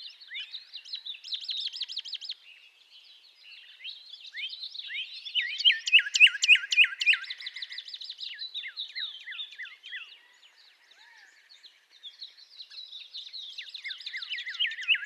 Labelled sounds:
Pyrrhuloxia (Cardinalis sinuatus)
- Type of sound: song